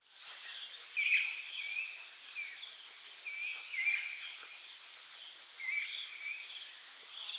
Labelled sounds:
Alexandrine Parakeet (Psittacula eupatria)
- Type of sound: call
- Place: Wild Grass Resort, Chidiya Tapu, South Andaman, Andaman and Nicobar Islands, India
- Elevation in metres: 30
- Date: 2016-12-10 09:00